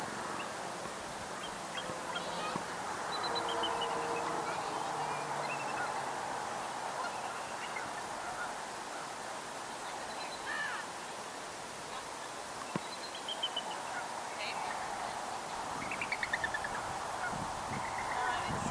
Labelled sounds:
Bald Eagle (Haliaeetus leucocephalus)
- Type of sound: flight call
- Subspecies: washingtoniensis
- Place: Croton Train Station, Croton, New York, United States
- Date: 2014-02-23 12:45
- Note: Intervals slightly shortened due to handling noise. An adult had flown by and a juvenile was joining it. Calls presumed to be those of adult. At least 8 eagles had been seen at this location on this day